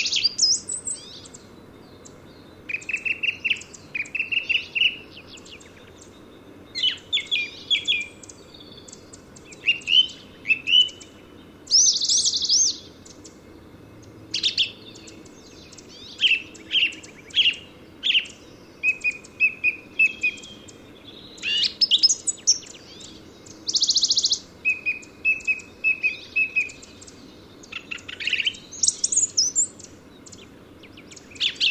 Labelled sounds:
Song Thrush (Turdus philomelos)
- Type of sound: song